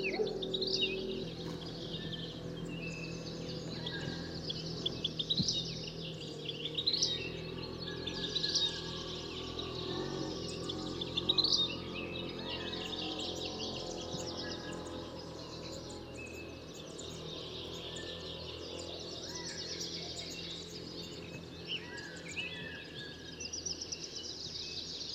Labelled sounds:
Vermilion Flycatcher (Pyrocephalus obscurus)
- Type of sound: dawn song